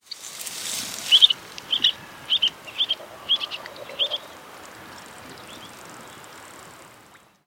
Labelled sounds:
Sharp-tailed Sandpiper (Calidris acuminata)
- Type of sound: flight call
- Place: St. Paul Island, Alaska, United States
- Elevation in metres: 4
- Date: 2012-08-13 15:36